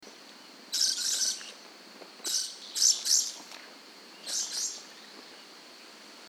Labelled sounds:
Olive-headed Lorikeet (Trichoglossus euteles)
- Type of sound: flight call
- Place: Alor: east of Mainang, East Nusa Tenggara, Indonesia
- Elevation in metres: 1000
- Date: 2013-10-20 07:00